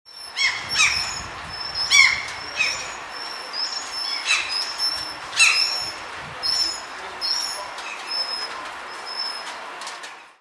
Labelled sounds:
Common Gull (Larus canus)
- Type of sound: flight call
- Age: adult, juvenile
- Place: Vanalinn, Tallinn, Estonia
- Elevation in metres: 50
- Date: 2015-07-16 19:42